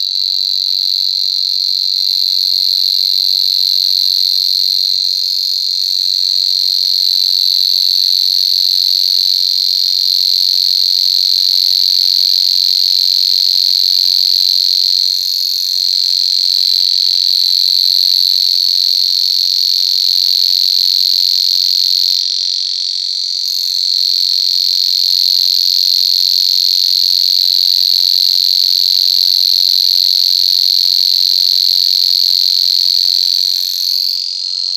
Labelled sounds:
Savi's Warbler (Locustella luscinioides)